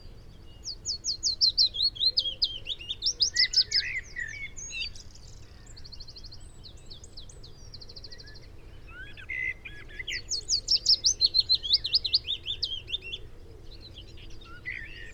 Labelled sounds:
Willow Warbler (Phylloscopus trochilus)
- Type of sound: song